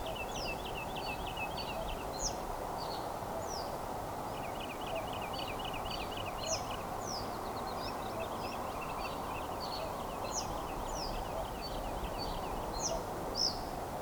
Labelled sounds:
Common Reed Bunting (Emberiza schoeniclus)
- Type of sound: song